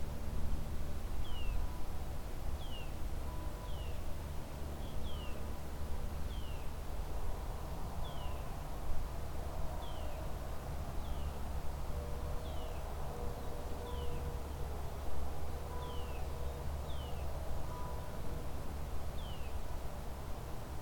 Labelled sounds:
Eurasian Nuthatch (Sitta europaea)
- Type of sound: call
- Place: Gmina Dębica (near Dębica), Powiat dębicki, Podkarpackie, Poland
- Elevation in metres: 340
- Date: 2022-09-23 06:00